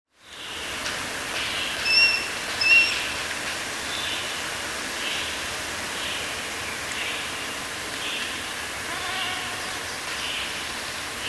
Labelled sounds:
Sharp-shinned Hawk (Accipiter striatus)
- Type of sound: call
- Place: Road 2182, Nicolet National Forest (north of Argonne), Wisconsin, United States
- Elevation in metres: 500
- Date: 2011-05-24 13:33